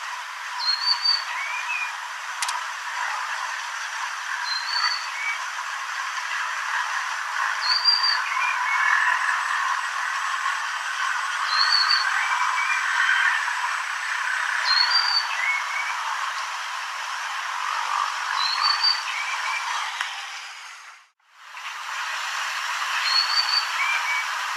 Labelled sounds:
African Grey Flycatcher (Melaenornis microrhynchus)
- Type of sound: song